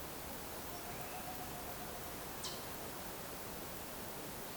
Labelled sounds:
Boreal Owl (Aegolius funereus)
- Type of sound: flight call, "sneezing"
- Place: Nanchez, Jura, Bourgogne-Franche-Comté, France
- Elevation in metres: 1000
- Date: 2021-03-26 23:00